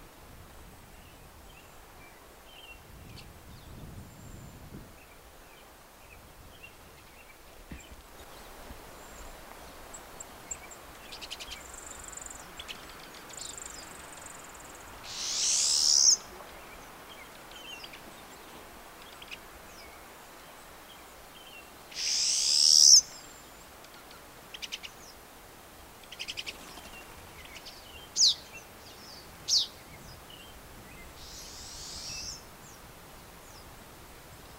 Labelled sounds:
Pine Siskin (Spinus pinus)
- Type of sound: call